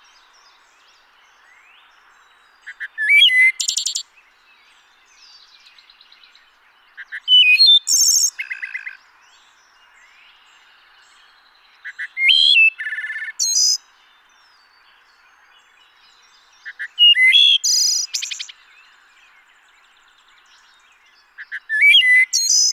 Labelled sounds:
Wood Thrush (Hylocichla mustelina)
- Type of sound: song